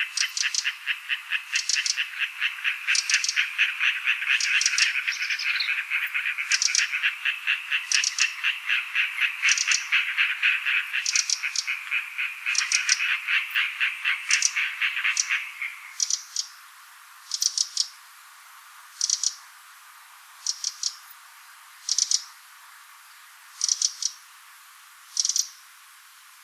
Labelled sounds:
Eurasian Wren (Troglodytes troglodytes)
- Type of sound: alarm call